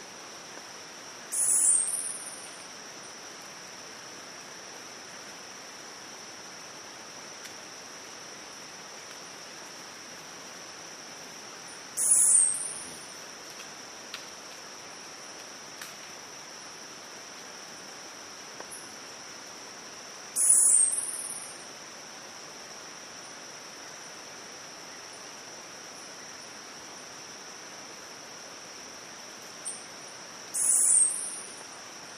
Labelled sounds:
Uniform Finch (Haplospiza unicolor)
- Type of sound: song